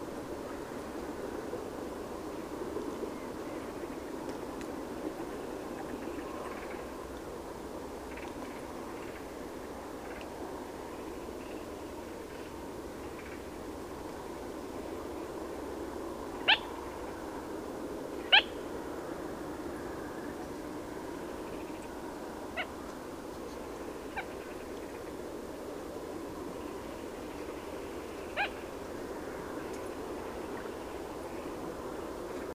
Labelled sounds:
Little Crake (Zapornia parva)
- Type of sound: call